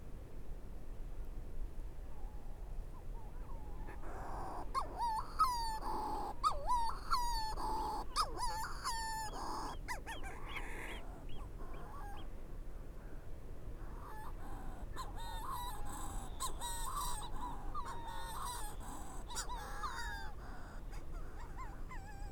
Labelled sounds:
Manx Shearwater (Puffinus puffinus)